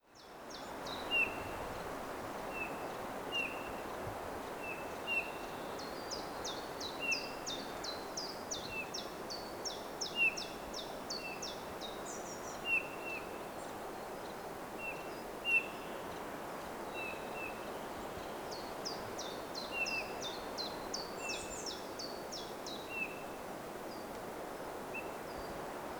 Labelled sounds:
Eurasian Bullfinch (Pyrrhula pyrrhula)
- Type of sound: call
- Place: Saint-Agnan-en-Vercors, Drôme, Rhône-Alpes, France
- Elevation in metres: 1300
- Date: 2015-06-19 15:00